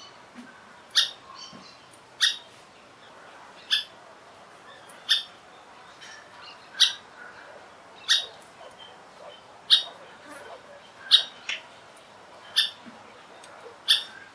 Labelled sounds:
Little Woodpecker (Veniliornis passerinus)
- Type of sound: call